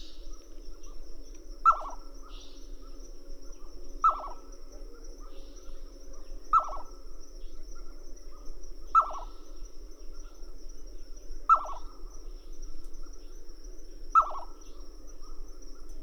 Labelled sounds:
Jerdon's Nightjar (Caprimulgus atripennis)
- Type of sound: flight call